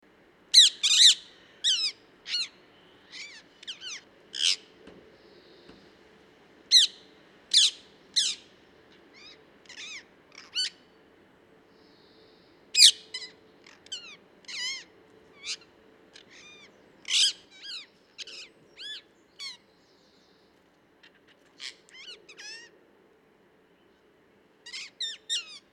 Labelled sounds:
Rose-ringed Parakeet (Psittacula krameri)
- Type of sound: call
- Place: Savigny-sur-Orge, Essonne, Île-de-France, France
- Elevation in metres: 50
- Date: 2016-03-23 12:30
- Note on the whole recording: A bird perched, and flying off at the end